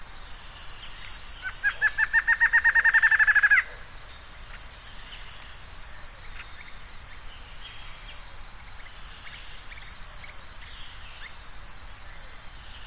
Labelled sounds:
Chestnut-backed Antshrike (Thamnophilus palliatus)